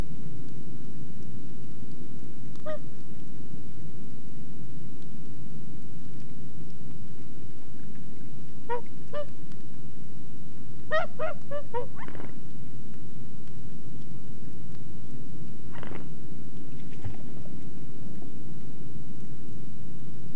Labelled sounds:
Whooper Swan (Cygnus cygnus)
- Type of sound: call
- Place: Tacumshane, Wexford, County Wexford, Ireland
- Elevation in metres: 0
- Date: 2022-03-15 20:00